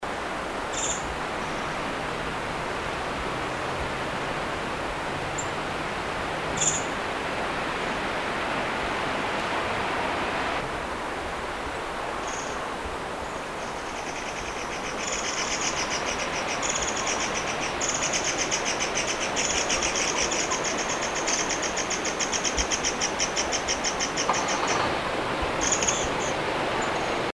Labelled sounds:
Rufous Sibia (Heterophasia capistrata)
- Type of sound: alarm call, call
- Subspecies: bayleyi
- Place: Paro Chuu, Bhutan
- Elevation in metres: 2400
- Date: 2012-11-02 14:00
- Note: A large group seen near the river